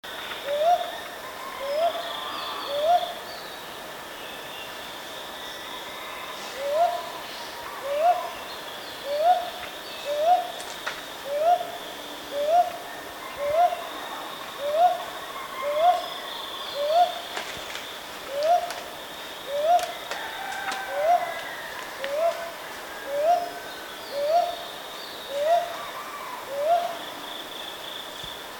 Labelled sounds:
Brown Hawk-Owl (Ninox scutulata)
- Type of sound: song
- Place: Nameri Eco Camp, Potasali, Assam, India
- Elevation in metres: 80
- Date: 2017-02-26 05:45